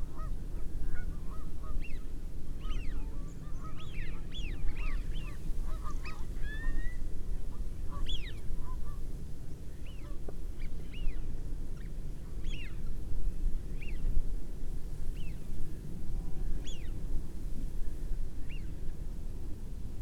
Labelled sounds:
Eurasian Wigeon (Mareca penelope)
- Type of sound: call